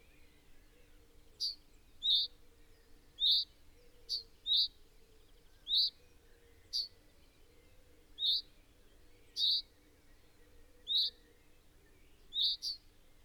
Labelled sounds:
Common Chaffinch (Fringilla coelebs)
- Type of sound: call